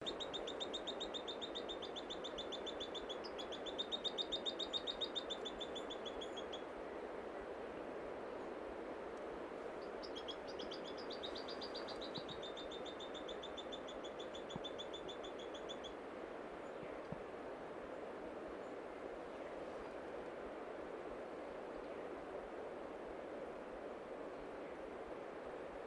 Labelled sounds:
White-throated Tyrannulet (Mecocerculus leucophrys)
- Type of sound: call
- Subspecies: rufomarginatus
- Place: above Papallacta village (Napo), Ecuador
- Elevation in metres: 3300
- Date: 2014-12-15 09:30